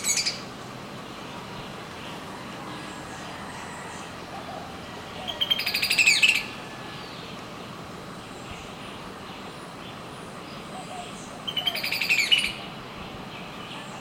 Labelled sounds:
Loggerhead Kingbird (Tyrannus caudifasciatus)
- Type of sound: dawn song